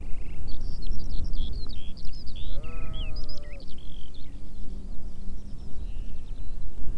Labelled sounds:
Eurasian Skylark (Alauda arvensis)
- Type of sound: song
- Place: Courtils, Manche, Normandie, France
- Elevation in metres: 10
- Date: 2020-05-13 09:30
- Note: Sur le pré-salé avec les moutons